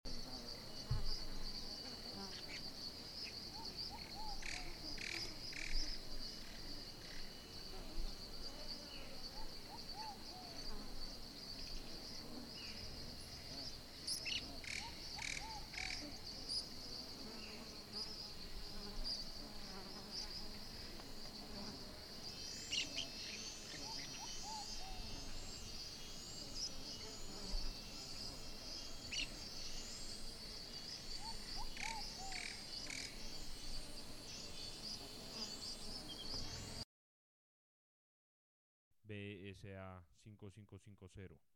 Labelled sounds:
Ruddy Pigeon (Patagioenas subvinacea)